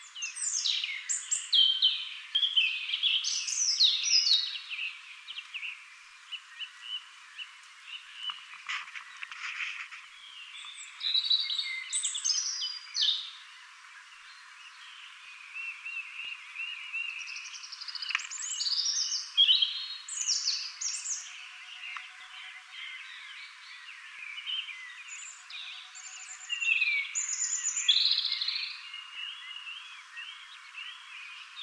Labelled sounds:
European Robin (Erithacus rubecula)
- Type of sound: song